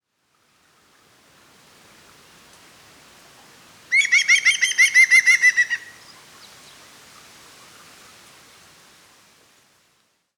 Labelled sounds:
Iberian Green Woodpecker (Picus sharpei)
- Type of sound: song
- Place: Entroncamento da Ribeira da Assêca e Pego do Inferno, Tavira, Faro, Portugal
- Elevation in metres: 10
- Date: 2022-02-06 10:16